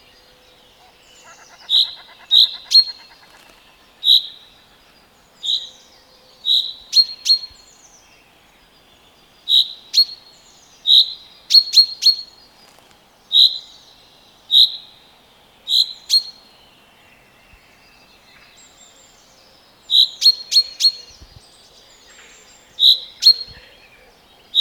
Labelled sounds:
Common Chaffinch (Fringilla coelebs)
- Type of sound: call